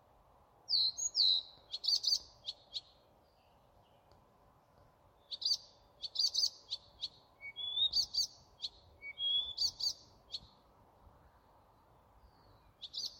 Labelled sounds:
Blyth's Reed Warbler (Acrocephalus dumetorum)
- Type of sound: song